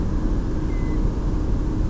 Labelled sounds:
Common Redshank (Tringa totanus)
- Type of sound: nocturnal flight call
- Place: Pinneberg (near Elmshorn), Schleswig-Holstein, Germany
- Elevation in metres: 10
- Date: 2019-09-14 01:00